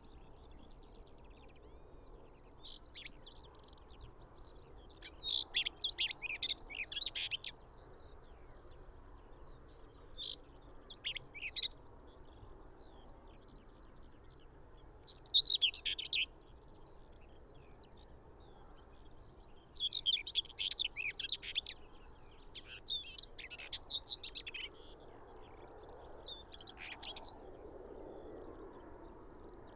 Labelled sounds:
Common Whitethroat (Curruca communis)